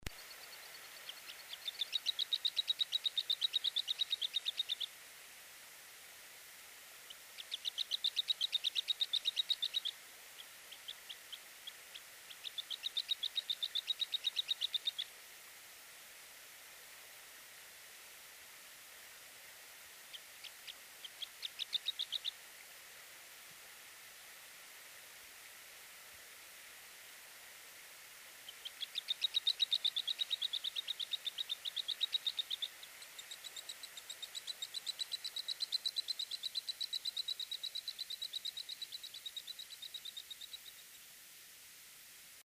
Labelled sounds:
Scale-throated Earthcreeper (Upucerthia dumetaria)
- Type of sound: call
- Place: Embalse El Yeso, Chile
- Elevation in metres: 2500
- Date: 2012-09-21 09:09
- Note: Two Calling Bandurrilla